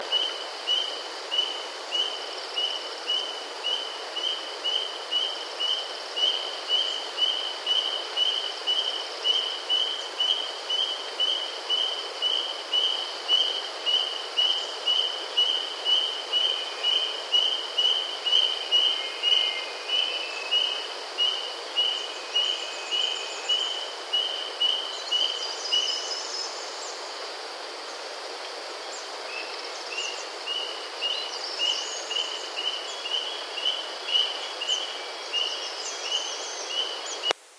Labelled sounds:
Moluccan Cuckoo (Cacomantis aeruginosus)
- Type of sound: song
- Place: Obi Island, Indonesia
- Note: Previously published on AVoCet as AV4888. Certainty: less than 100%. ID determined by: [Ed.: description does not match either Brush Cuckoo or Moluccan Cuckoo Cacomantis heinrichi perfectly, the latter because the throat should be rufous according to Coates and Bishop; vocalization rather different from C. variolosus, only other species expected]. GPS: centroid; Google Earth; PCR. calls of unidentified cuckoo seen fairly well at 480 m in primary forest inland of Pulau Obi. Like a Plaintive Cuckoo but dark plumage, brown above, greyish cheeks and throat, rufous-orange underparts, tail darker than back, undertail barred with white, b